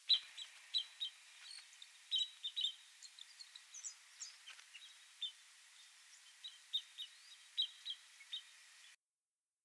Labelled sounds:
Parrot Crossbill (Loxia pytyopsittacus)
- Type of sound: call, flight call
- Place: Breckland District (near Santon Downham), Norfolk, England, United Kingdom
- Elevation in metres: 10
- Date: 2017-12-04 13:00
- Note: Flock of 12 in trees, some short flights